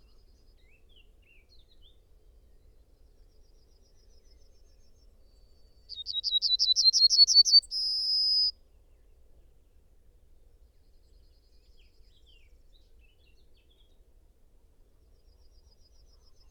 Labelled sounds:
Yellowhammer (Emberiza citrinella)
- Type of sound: song